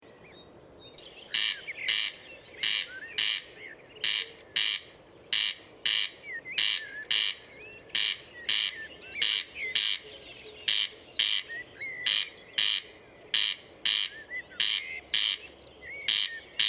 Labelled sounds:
Corn Crake (Crex crex)
- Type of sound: song
- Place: Garmisch-Partenkirchen (near Murnau am Staffelsee), Upper Bavaria, Bavaria, Germany
- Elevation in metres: 700
- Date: 2014-06-01 07:00
- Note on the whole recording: 2 ind. singing